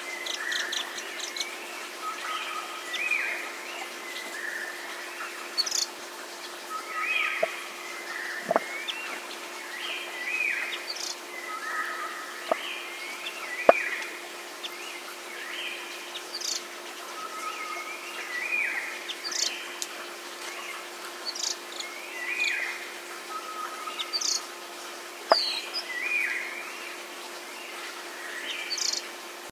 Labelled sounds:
Manipur Fulvetta (Fulvetta manipurensis)
- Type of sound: call